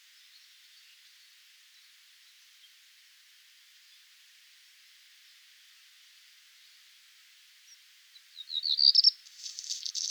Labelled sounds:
Black Redstart (Phoenicurus ochruros)
- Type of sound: song